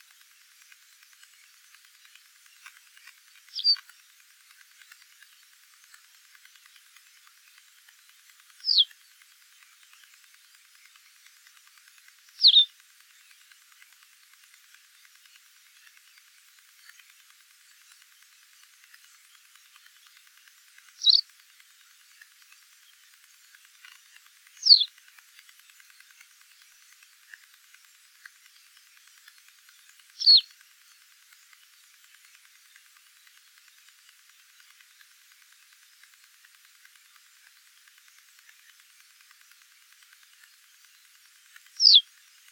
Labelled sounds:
Long-billed Pipit (Anthus similis)
- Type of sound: call